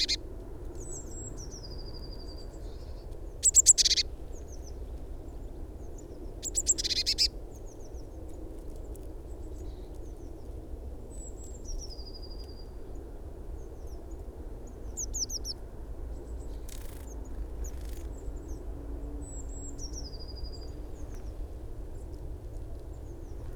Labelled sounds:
Eurasian Blue Tit (Cyanistes caeruleus)
- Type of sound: call